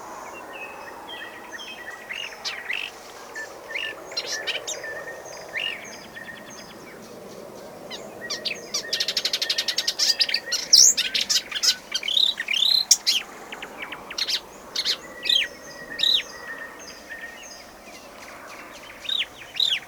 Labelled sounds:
Marsh Warbler (Acrocephalus palustris)
- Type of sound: song